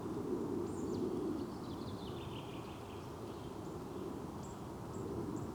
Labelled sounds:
Marsh Tit (Poecile palustris)
- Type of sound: call
- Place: Gambaiseuil, Yvelines, Île-de-France, France
- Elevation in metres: 150
- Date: 2018-02-18 08:00